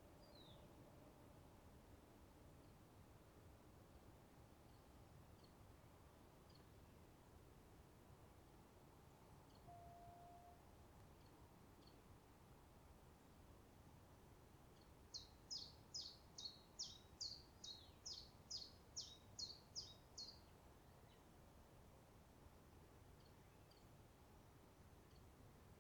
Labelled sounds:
Common Chiffchaff (Phylloscopus collybita)